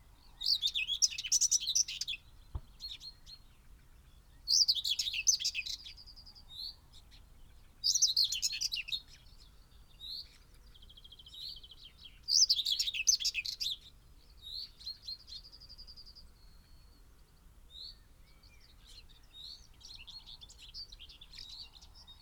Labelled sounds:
Common Whitethroat (Curruca communis)
- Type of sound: song